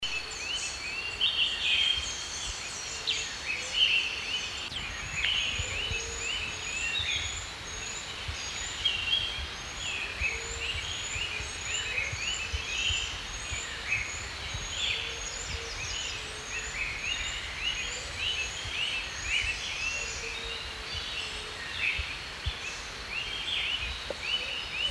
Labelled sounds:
Moustached Puffbird (Malacoptila mystacalis)
- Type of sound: song
- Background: Geotrygon linearis (song), Attila spadiceus (song), Henicorhina (song), Cyanocorax affinis (call), Pyrrhomyias cinnamomea (call), Grallaricula ferrugineipectus (song), various unidentified (calls and song)
- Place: Magdalena: San Lorenzo ridge, Sierra Nevada de Santa Marta, Colombia
- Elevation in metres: 1660
- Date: 2007-02-15 06:07
- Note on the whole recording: First 135 s natural, rest after playback. Humid forest. Krabbe (2008) cut 1. Tape reference: A 207-234, -251